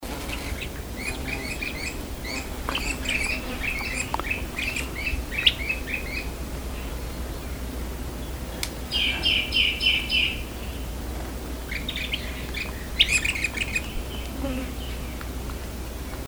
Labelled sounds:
Galapagos Flycatcher (Myiarchus magnirostris)
- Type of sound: song
- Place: Galápagos: Santa Cruz: sendero a Bahía Tortuga, Ecuador
- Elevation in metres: 20
- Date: 2022-03-05 11:11